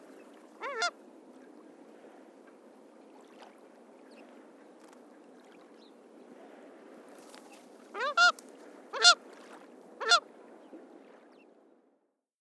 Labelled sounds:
Audouin's Gull (Ichthyaetus audouinii)
- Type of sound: call
- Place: Pollença, Illes Balears, Illes Balears, Spain
- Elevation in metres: 0
- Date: 2017-03-10 12:15